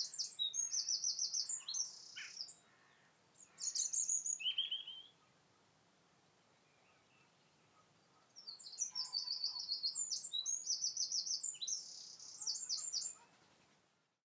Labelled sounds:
Eurasian Wren (Troglodytes troglodytes)
- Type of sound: song